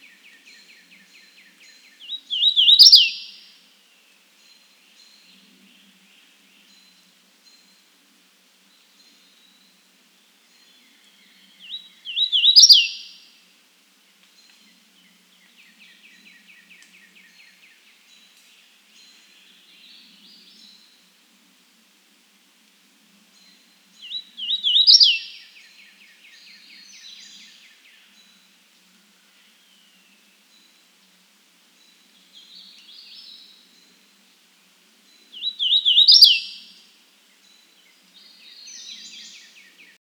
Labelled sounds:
Hooded Warbler (Setophaga citrina)
- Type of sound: song